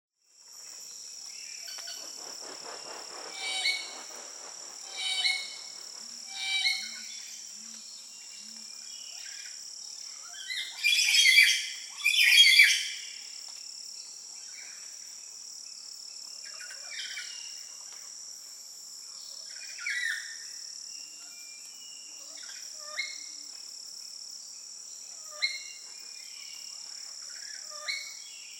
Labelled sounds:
Black-capped Lory (Lorius lory)
- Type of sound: call
- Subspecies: somu
- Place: Gobe hills, Kikori basin, Southern Highlands Province, Papua New Guinea
- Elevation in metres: 485
- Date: 2018-02-12 09:50